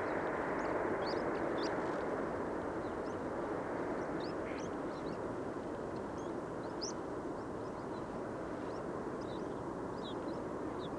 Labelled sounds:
Lapland Longspur (Calcarius lapponicus)
- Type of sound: flight call